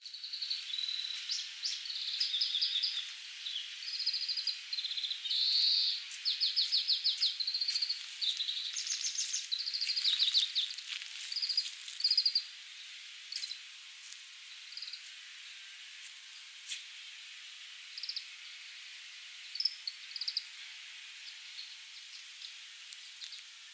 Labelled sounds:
Grey-capped Greenfinch (Chloris sinica)
- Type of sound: song
- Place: Hujimae Higata, Aichi, Japan
- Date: 2018-05-11 11:18